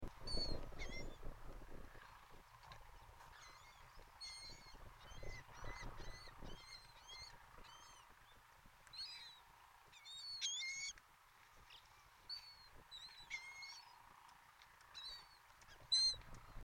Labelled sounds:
Laughing Gull (Leucophaeus atricilla)
- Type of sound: call
- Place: Santa María Xadani, Santa María Xadani, Oaxaca, Mexico
- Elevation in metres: 0
- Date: 2021-12-17 09:00